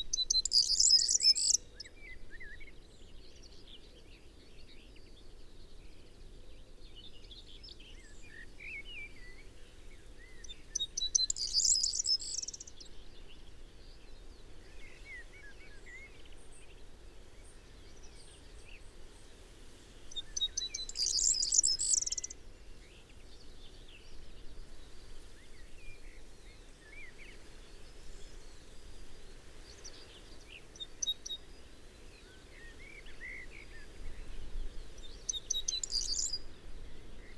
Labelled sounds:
Corn Bunting (Emberiza calandra)
- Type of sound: song